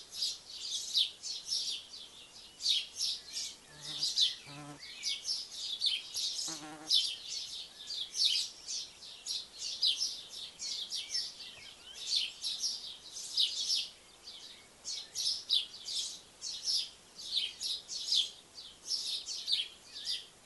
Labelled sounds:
House Sparrow (Passer domesticus)